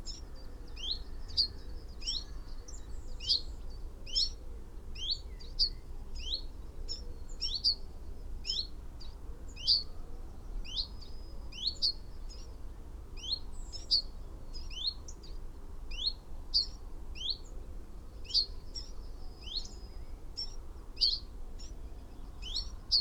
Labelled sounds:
Common Chiffchaff (Phylloscopus collybita)